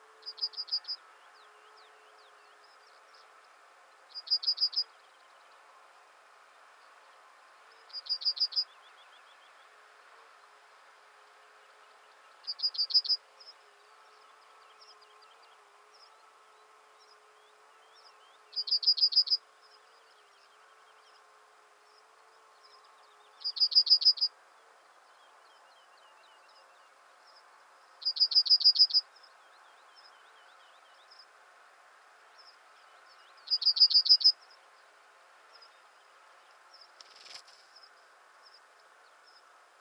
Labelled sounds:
Yellowhammer (Emberiza citrinella)
- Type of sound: song
- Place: Grande-Rivière Château, Jura, Bourgogne-Franche-Comté, France
- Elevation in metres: 1100
- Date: 2021-04-10 07:00